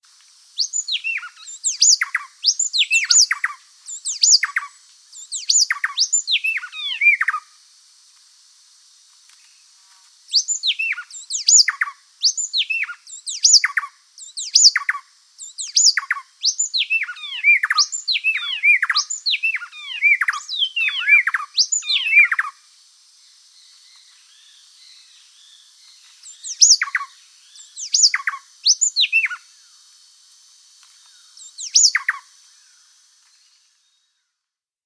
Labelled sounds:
Moustached Wren (Pheugopedius genibarbis)
- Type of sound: song
- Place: Reserva Ecológica de Guapi Açu (REGUA), RJ, Brazil
- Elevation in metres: 30
- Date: 2015-11-07 09:45